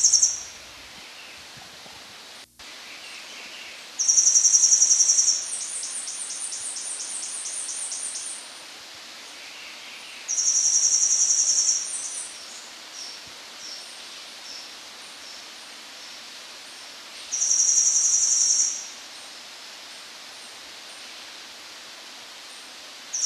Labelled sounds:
Temminck's Seedeater (Sporophila falcirostris)
- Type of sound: song